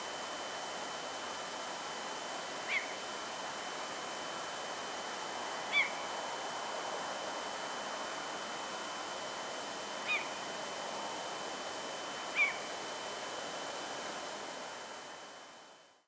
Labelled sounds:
Little Owl (Athene noctua)
- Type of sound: nocturnal flight call